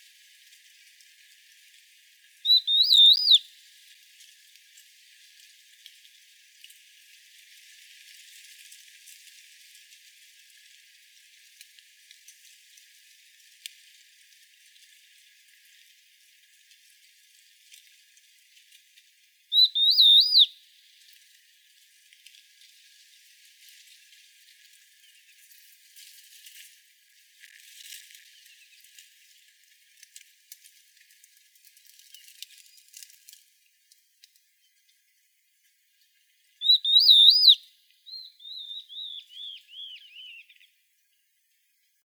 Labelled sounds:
Stripe-backed Antbird (Myrmorchilus strigilatus)
- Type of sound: song